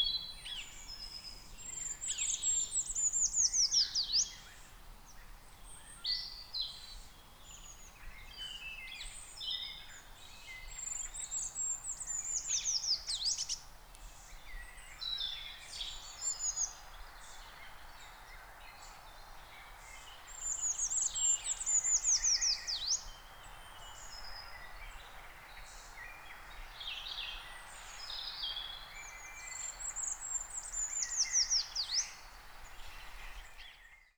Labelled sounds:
Eurasian Treecreeper (Certhia familiaris)
- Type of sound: song